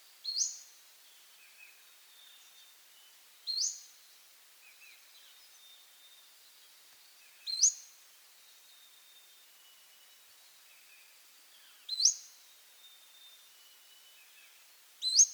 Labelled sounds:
Pacific-slope Flycatcher (Empidonax difficilis)
- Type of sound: male position note